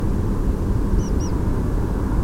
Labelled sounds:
Tree Pipit (Anthus trivialis)
- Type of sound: nocturnal flight call
- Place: Pinneberg (near Elmshorn), Schleswig-Holstein, Germany
- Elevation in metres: 10
- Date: 2019-09-14 00:00